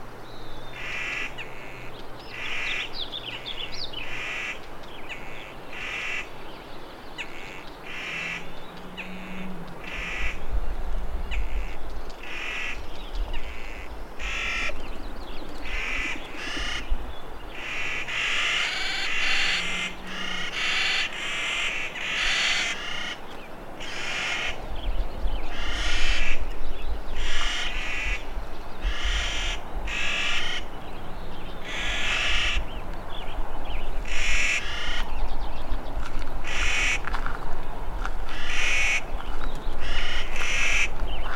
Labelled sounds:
Clark's Nutcracker (Nucifraga columbiana)
- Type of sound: call